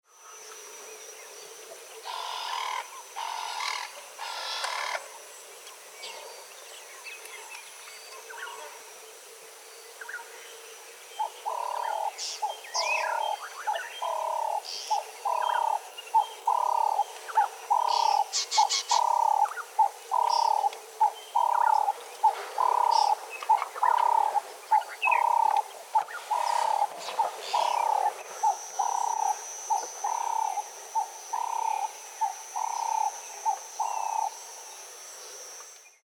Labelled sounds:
Ring-necked Dove (Streptopelia capicola)
- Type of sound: flight call, song
- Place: Lake Mburo National Park, Kiruhura, Western Region, Uganda
- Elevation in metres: 1300
- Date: 2015-02-22 16:18
- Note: Call upon landing in a tree, followed by song. Habitat: accacia savanna